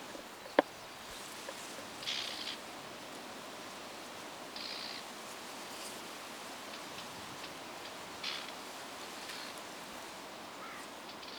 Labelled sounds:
Eurasian Reed Warbler (Acrocephalus scirpaceus)